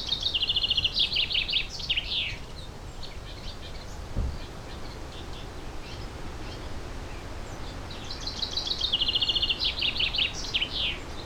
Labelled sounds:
Common Chaffinch (Fringilla coelebs)
- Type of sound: song